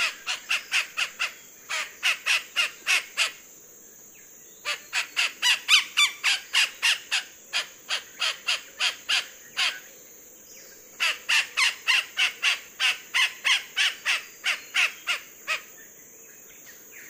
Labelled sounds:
Mao (Gymnomyza samoensis)
- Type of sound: alarm call